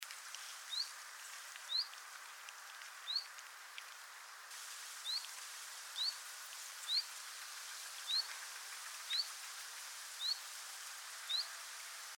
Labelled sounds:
Common Chiffchaff (Phylloscopus collybita)
- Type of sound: call
- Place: Gmina Police (near Police), Powiat policki, Województwo zachodniopomorskie, Poland
- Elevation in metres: 0
- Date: 2020-01-17 10:00
- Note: wintering bird!